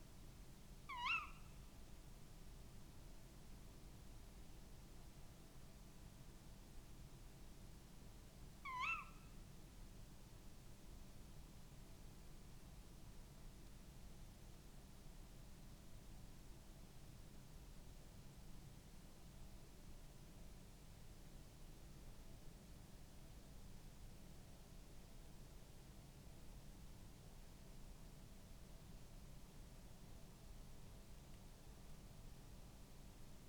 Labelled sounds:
Tawny Owl (Strix aluco)